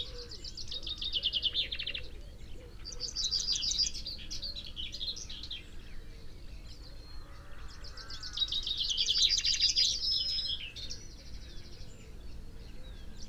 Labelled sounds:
Common Whitethroat (Curruca communis)
- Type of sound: song